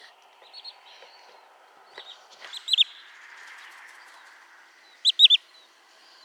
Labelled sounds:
Wood Sandpiper (Tringa glareola)
- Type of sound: flight call
- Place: Vauvert, Gard, Occitanie, France
- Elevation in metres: 0
- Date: 2017-07-22 06:30